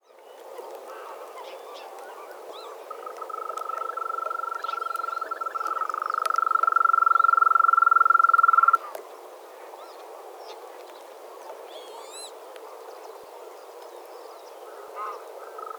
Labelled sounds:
Green Toad (Bufotes viridis)
- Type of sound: advertisement call
- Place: Wetteraukreis (near Echzell), Darmstadt, Hessen, Germany
- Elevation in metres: 120
- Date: 2024-04-27 19:30